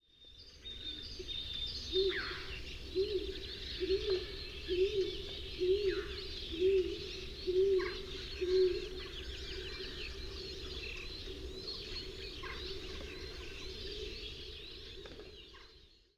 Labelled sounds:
Stock Dove (Columba oenas)
- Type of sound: song
- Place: Páramos del Duratón (near Burgomillodo), Segovia, Castilla y León, Spain
- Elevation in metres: 900
- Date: 2022-05-06 09:00